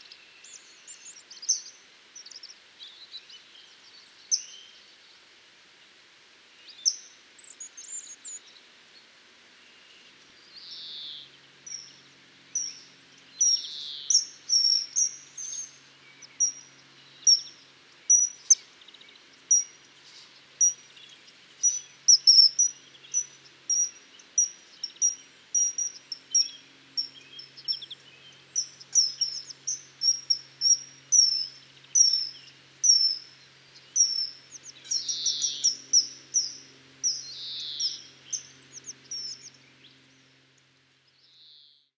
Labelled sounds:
Common Kingfisher (Alcedo atthis)
- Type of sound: song